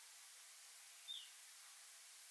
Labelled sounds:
Little Ringed Plover (Charadrius dubius)
- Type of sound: nocturnal flight call
- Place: Nijmegen, Nijmegen, Gelderland, Netherlands
- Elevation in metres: 30
- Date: 2020-07-14 23:37